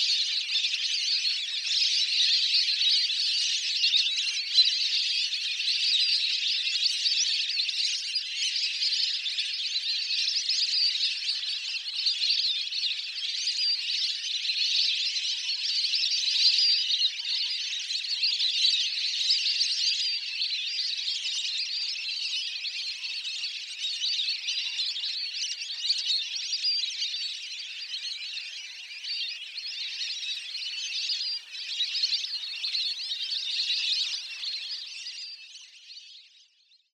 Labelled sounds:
Lesser Whistling Duck (Dendrocygna javanica)
- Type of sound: call